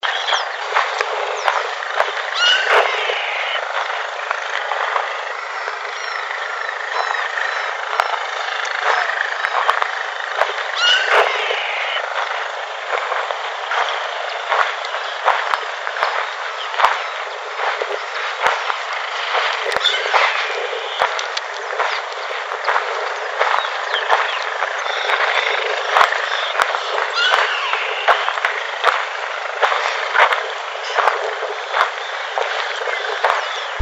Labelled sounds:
Yellow-headed Caracara (Milvago chimachima)
- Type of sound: call
- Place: Santo Domingo, Merida, Venezuela
- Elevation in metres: 2400
- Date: 2011-03-09 08:00